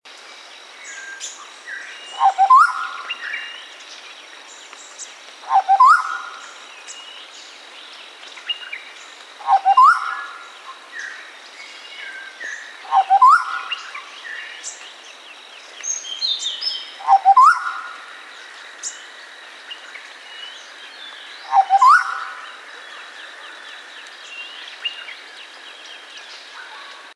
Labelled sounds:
Large Scimitar Babbler (Erythrogenys hypoleucos)
- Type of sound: song
- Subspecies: tickelli
- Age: adult
- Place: Phong Nha-Ke Bang National Park, Vietnam
- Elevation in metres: 130
- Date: 2023-03-08 07:00
- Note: Same as XC797868